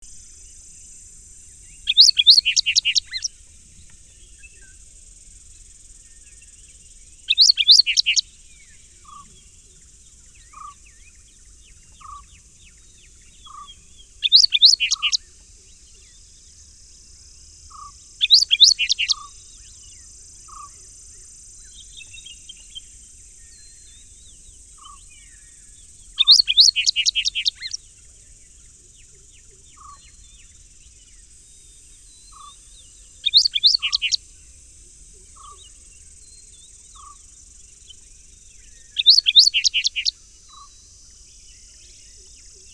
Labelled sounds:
White-browed Wagtail (Motacilla maderaspatensis)
- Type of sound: call
- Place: Bondla Wildlife Sanctuary, North Goa, Goa, India
- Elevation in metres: 320
- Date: 2010-05-01 08:05